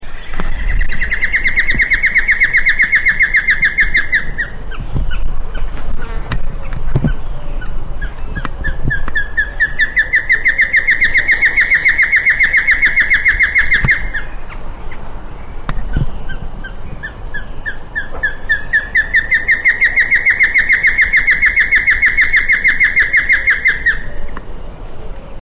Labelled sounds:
Buff-throated Woodcreeper (Xiphorhynchus guttatus)
- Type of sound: song
- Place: Goiânia, Goiás., Brazil
- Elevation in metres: 670
- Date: 2009-08-18 18:10